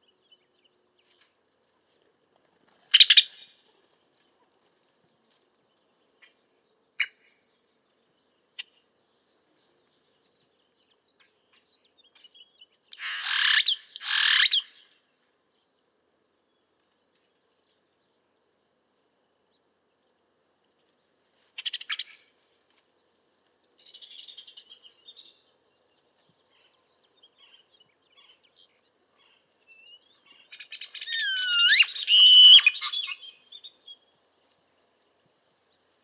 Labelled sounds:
Great-tailed Grackle (Quiscalus mexicanus)